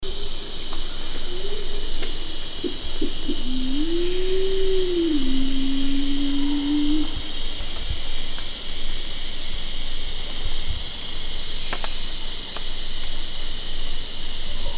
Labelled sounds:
Purple-tailed Imperial Pigeon (Ducula rufigaster)
- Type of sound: song
- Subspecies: rufigaster
- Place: Kiunga Km17 on road to Tabubil, Papua New Guinea
- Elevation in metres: 70
- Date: 2015-07-21 16:53